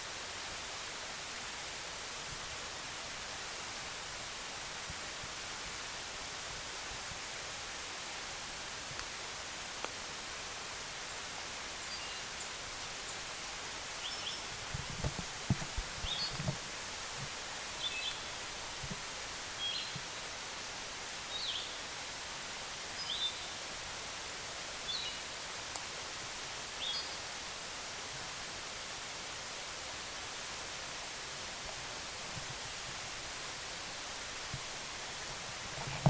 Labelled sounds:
Andean Solitaire (Myadestes ralloides)
- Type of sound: song